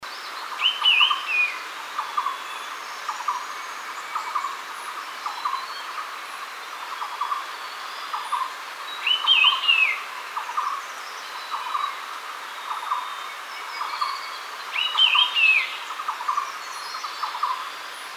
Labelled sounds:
Puff-throated Babbler (Pellorneum ruficeps)
- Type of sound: song
- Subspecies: deignani
- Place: Ta Nung Valley Da Lat, Lam Dong, Vietnam
- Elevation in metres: 1250
- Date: 2013-03-07 08:01
- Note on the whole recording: Slightly different song to usual, but I can't think of anything else this could have been. It seemed to be on the ground, skulking in dense cover